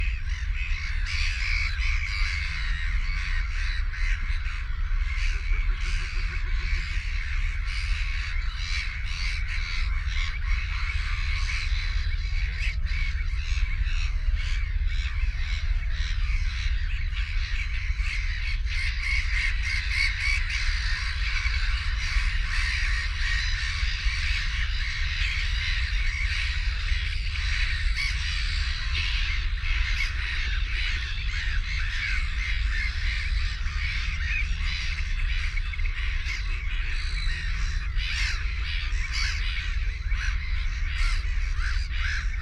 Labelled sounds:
Black-headed Gull (Chroicocephalus ridibundus)
- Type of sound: call
- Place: Suffolk Coastal District, Suffolk, England, United Kingdom
- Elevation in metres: 0
- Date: 2004-04-15 07:10